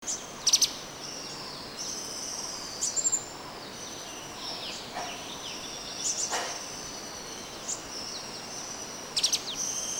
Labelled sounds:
Streaked Spiderhunter (Arachnothera magna)
- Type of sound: call
- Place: Bukit Fraser, border of Pahang and Selangor, Malaysia
- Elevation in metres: 1300
- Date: 2009-09-26 08:30